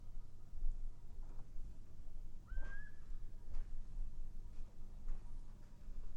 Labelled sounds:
Eurasian Curlew (Numenius arquata)
- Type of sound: nocturnal flight call
- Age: adult
- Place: Pléhédel, Côtes-d'Armor, Bretagne, France
- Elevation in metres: 90
- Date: 2020-05-07 03:30